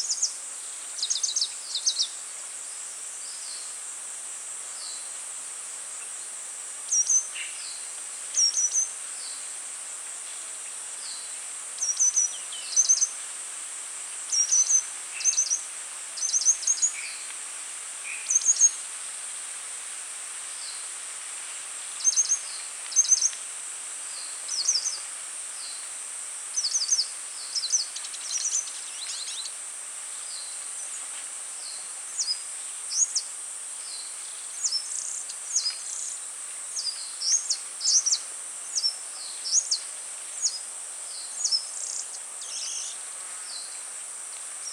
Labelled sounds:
Fire-capped Tit (Cephalopyrus flammiceps)